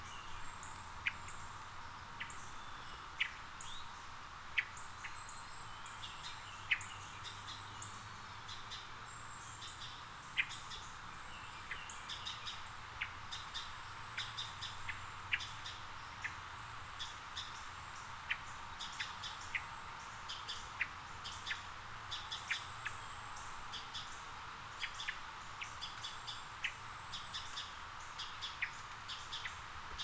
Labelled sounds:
Hermit Thrush (Catharus guttatus)
- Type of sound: call
- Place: Bensalem Township (near Riverside), Burlington County, New Jersey, United States
- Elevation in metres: 10
- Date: 2023-10-15 06:56